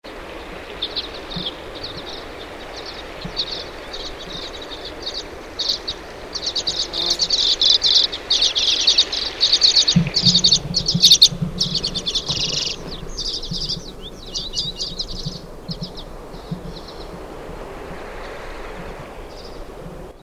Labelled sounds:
Lesser Redpoll (Acanthis cabaret)
- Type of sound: flight call
- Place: Monno, Provincia di Brescia, Lombardia, Italy
- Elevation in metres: 2000
- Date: 2016-06-27 11:15